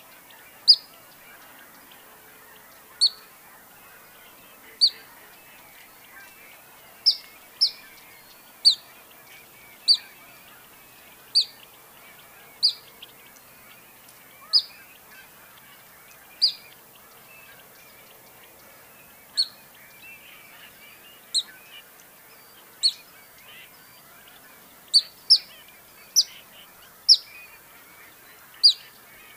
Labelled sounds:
Black Phoebe (Sayornis nigricans)
- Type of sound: call